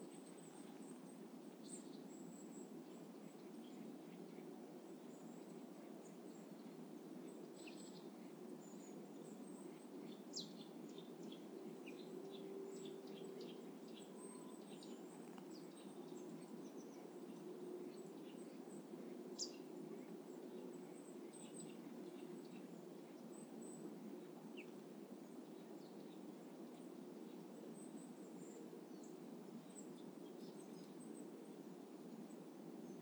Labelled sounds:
Marsh Tit (Poecile palustris)
- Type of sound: call